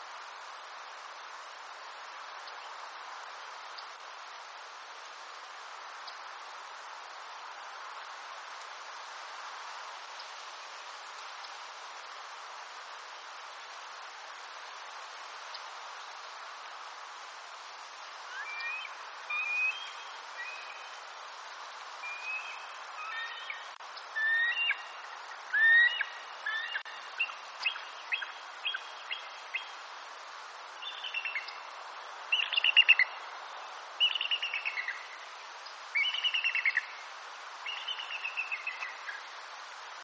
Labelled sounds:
Bald Eagle (Haliaeetus leucocephalus)
- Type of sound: call